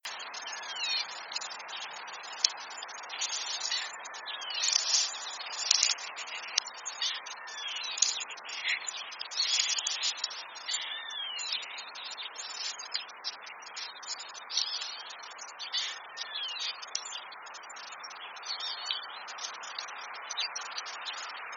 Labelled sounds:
Blue Jay (Cyanocitta cristata)
- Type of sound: Call
- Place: Home - Greenfield, MA, United States
- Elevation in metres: 509